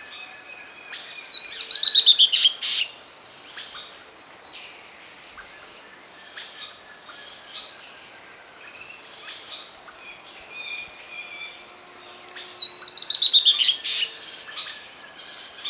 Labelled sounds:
Bertoni's Antbird (Drymophila rubricollis)
- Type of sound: song